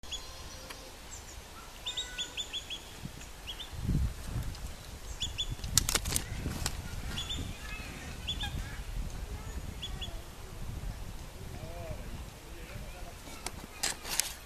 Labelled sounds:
Booted Eagle (Hieraaetus pennatus)
- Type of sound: flight call
- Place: Plaiaundi, Irun, Gipuzkoa, Euskadi, Spain
- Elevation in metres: 0
- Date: 2020-05-31 13:00